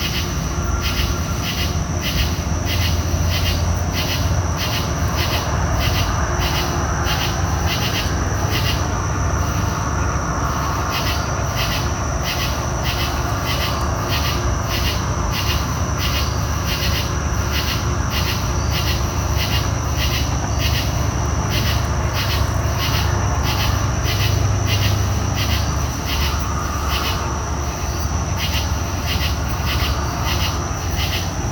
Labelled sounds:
Pterophylla camellifolia
- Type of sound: calling song